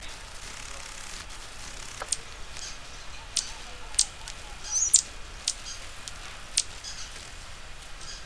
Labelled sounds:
Versicolored Emerald (Chrysuronia versicolor)
- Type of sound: ID certainty 90%. (Archiv. tape 327 side A track 9 seq. B)